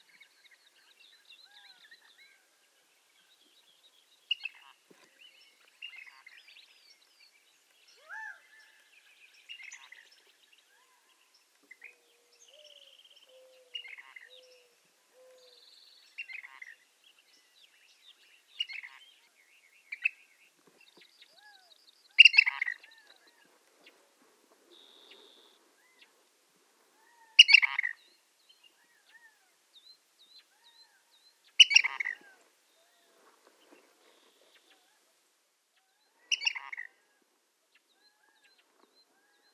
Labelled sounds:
Ash-throated Flycatcher (Myiarchus cinerascens)